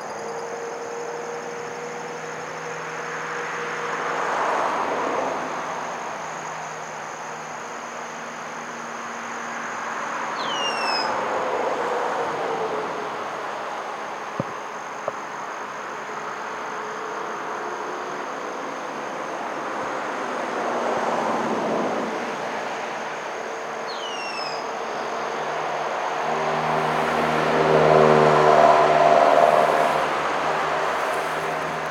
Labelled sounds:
Black-and-crimson Oriole (Oriolus cruentus)
- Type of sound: call